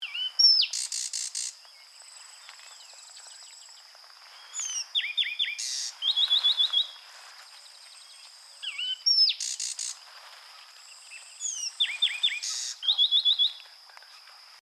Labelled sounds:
Zapata Wren (Ferminia cerverai)
- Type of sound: call, song
- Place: La Turba, Cienaga de Zapata, Matanzas, Cuba
- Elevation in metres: 10
- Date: 2014-12-30 07:37
- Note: Bird came in to recording played by guide, and primarily stayed on other side of channel from the bund where we were standing. Perched up on top of reeds and within reeds, singing intermittently. Recording filtered to remove very high and low frequency noise, primarily wind. Same bird as in XC318341